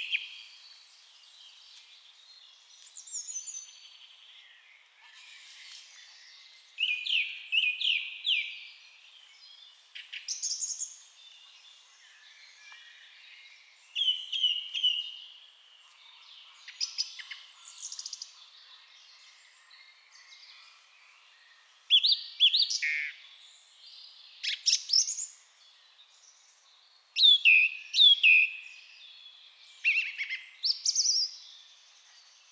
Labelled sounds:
Song Thrush (Turdus philomelos)
- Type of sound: song